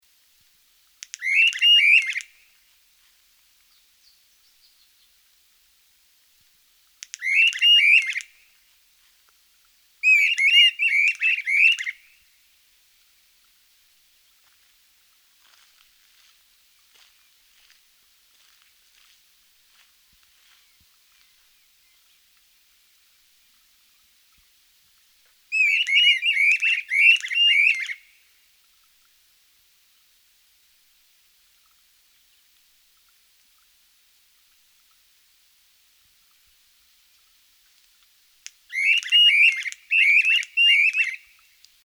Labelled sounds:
Streamer-tailed Tyrant (Gubernetes yetapa)
- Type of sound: call
- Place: Anápolis, Paraíba do Sul, Rio de Janeiro, Brazil
- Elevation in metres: 550
- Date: 2017-09-02 10:04